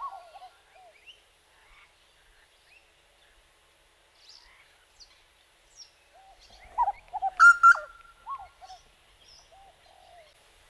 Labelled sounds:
Grey Butcherbird (Cracticus torquatus)
- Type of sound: song